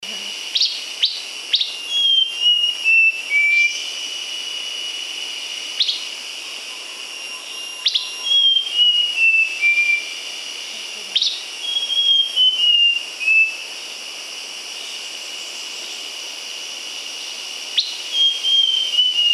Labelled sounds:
Moustached Babbler (Malacopteron magnirostre)
- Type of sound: call, song
- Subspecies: magnirostre
- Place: Taman Negara, Pahang, Malaysia
- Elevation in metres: 100
- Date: 2014-03-23 08:31